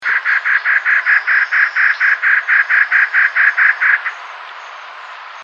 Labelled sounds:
Fischer's Greenbul (Phyllastrephus fischeri)
- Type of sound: song
- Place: Arabuko-Sokoke Forest, Kenya
- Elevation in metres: 60
- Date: 2009-07-02